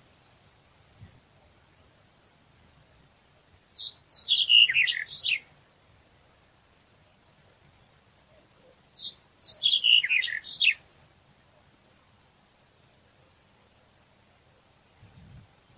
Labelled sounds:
Black-headed Bunting (Emberiza melanocephala)
- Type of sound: song